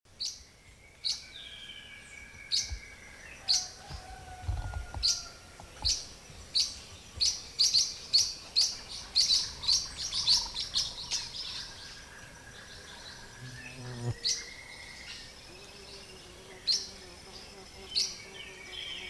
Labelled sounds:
Spectacled Parrotlet (Forpus conspicillatus)
- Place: Vereda Los Bohíos, Hacienda Tintiná, Cuenca río Tapias, Guadual y borde de cañada, Colombia
- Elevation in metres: 830
- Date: 2002-03-04